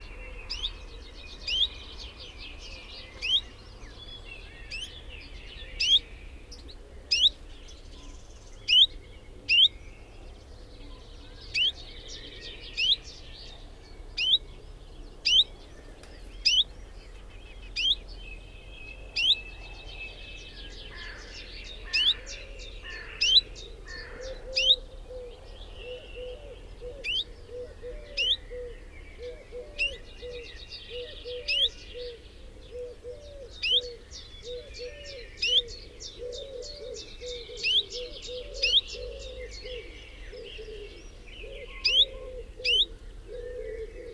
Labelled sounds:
Common Chiffchaff (Phylloscopus collybita)
- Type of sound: call
- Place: Ryedale District (near Helperthorpe), North Yorkshire, England, United Kingdom
- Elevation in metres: 80
- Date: 2017-05-31 06:40